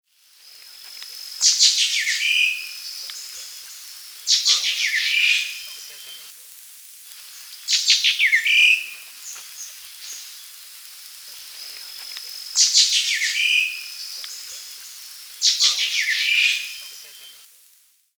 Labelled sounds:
Fiery-browed Starling (Enodes erythrophris)
- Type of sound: call
- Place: Lore Lindu National Park, Sulawesi, Indonesia
- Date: 1999-09-13